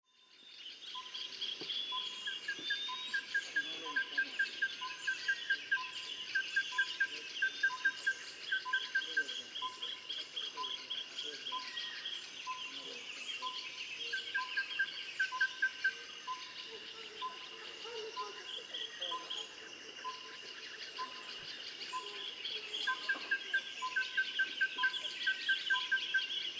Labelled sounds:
Yellow-throated Tinkerbird (Pogoniulus subsulphureus)
- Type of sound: song
- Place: Kakum NP, Ghana
- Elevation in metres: 140
- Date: 2017-11-04 09:29